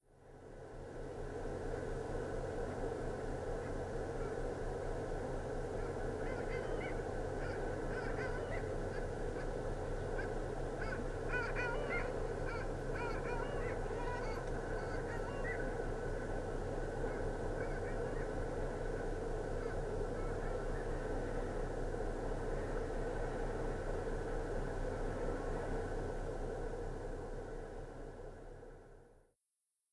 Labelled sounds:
Long-tailed Duck (Clangula hyemalis)
- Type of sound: nocturnal flight call
- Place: Landsort, Nynäshamn Municipality, Stockholms län, Sweden
- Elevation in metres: 10
- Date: 2021-04-02 01:00